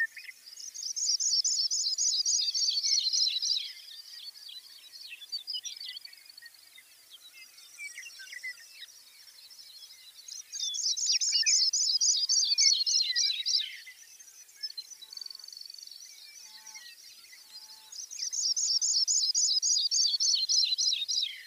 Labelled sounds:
Sprague's Pipit (Anthus spragueii)
- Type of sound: flight song